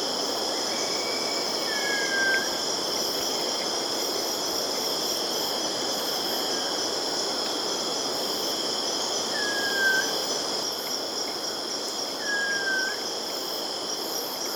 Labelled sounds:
Blyth's Frogmouth (Batrachostomus affinis)
- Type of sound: call